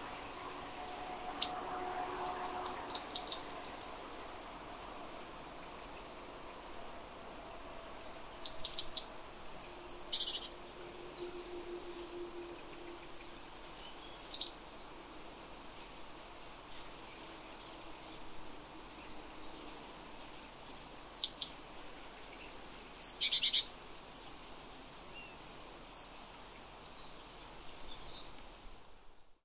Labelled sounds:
Great Tit (Parus major)
- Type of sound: call